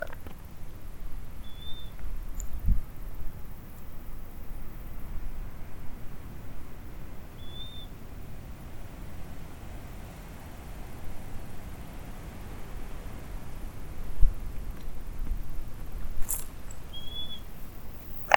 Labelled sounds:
Eastern Wood Pewee (Contopus virens)
- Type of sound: masl approx song
- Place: Durika Foothills, Costa Rica
- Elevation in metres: 1400
- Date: 2020-03-07 16:00